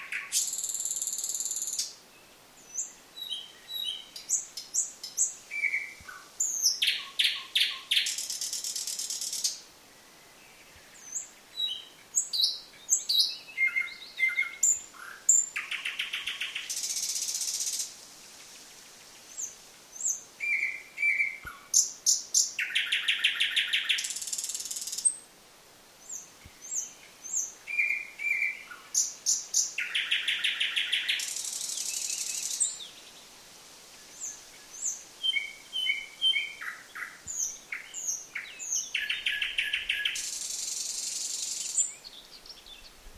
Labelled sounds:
Thrush Nightingale (Luscinia luscinia)
- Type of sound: song